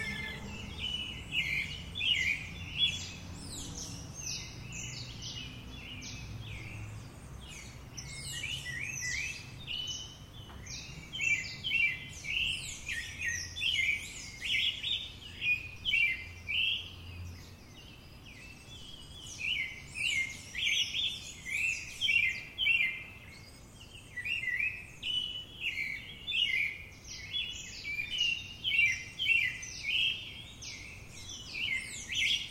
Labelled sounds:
Black-billed Thrush (Turdus ignobilis)
- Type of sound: dawn song